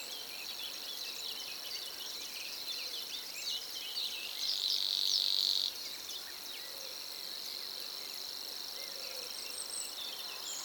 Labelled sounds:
Savi's Warbler (Locustella luscinioides)